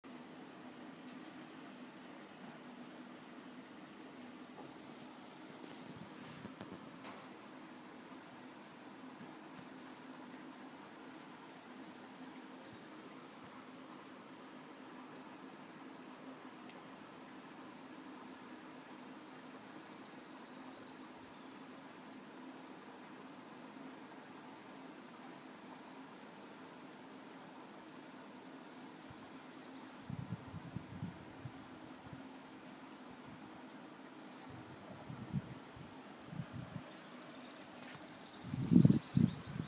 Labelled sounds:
Alpine Swift (Tachymarptis melba)
- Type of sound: flight call
- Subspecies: melba
- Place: Lurisia, Provincia di Cuneo, Piemonte, Italy
- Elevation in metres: 650
- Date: 2016-07-28 20:00
- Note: 15-20 individuals flying over the town at dusk